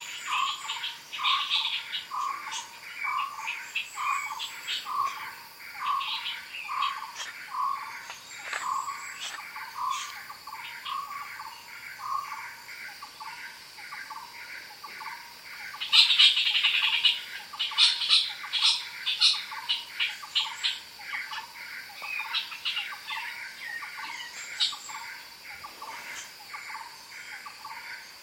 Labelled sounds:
Ochraceous Bulbul (Alophoixus ochraceus)
- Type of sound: call
- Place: Bukit Tinggi, Bentong, Pahang, Malaysia
- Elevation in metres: 900
- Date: 2014-07-29 08:00